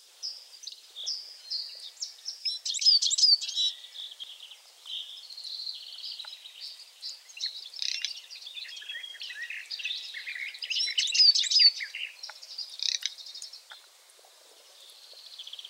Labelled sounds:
Garganey (Spatula querquedula)
- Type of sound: call